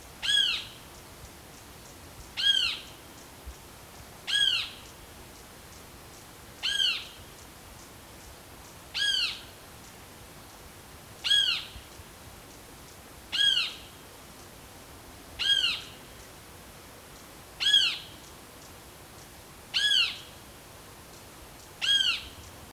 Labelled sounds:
Ocellated Tapaculo (Acropternis orthonyx)
- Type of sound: call